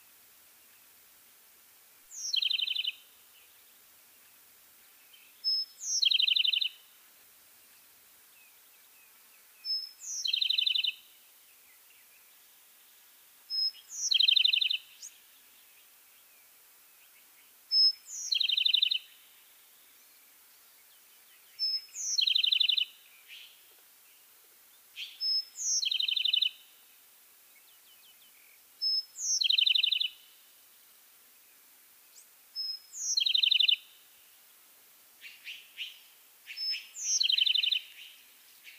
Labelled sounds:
Bewick's Wren (Thryomanes bewickii)
- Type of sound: song